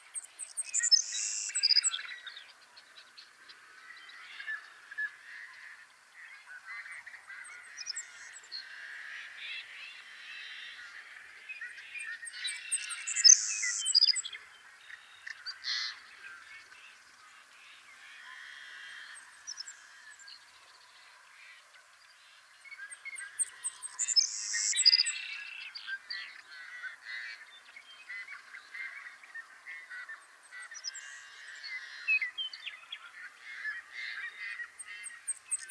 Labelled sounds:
Savannah Sparrow (Passerculus sandwichensis)
- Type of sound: song